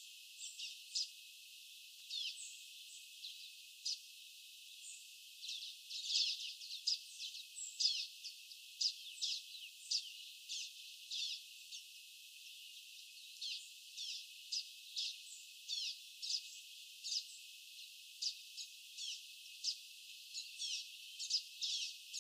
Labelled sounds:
Common Waxbill (Estrilda astrild)
- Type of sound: call